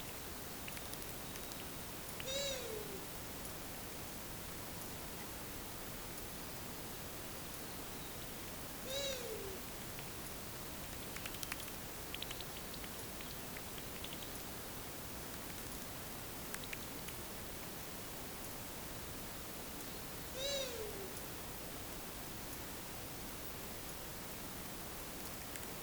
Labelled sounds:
Long-eared Owl (Asio otus)
- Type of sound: song